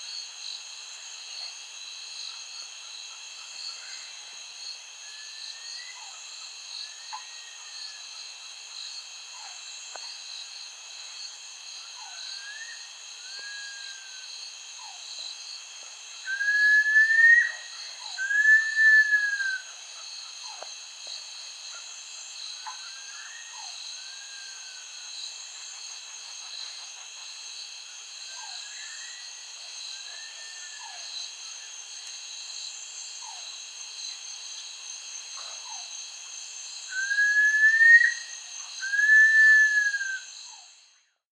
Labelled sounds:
Barred Puffbird (Nystalus radiatus)
- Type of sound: song